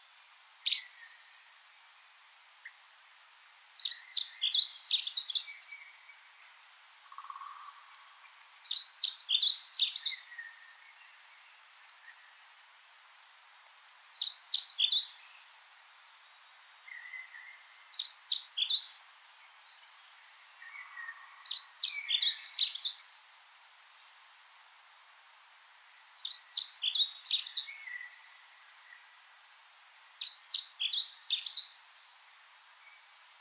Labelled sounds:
Dunnock (Prunella modularis)
- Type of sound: song